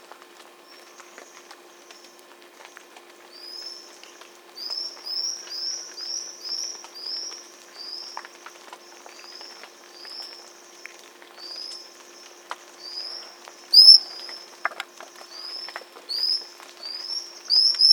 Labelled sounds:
White-capped Redstart (Phoenicurus leucocephalus)
- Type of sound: call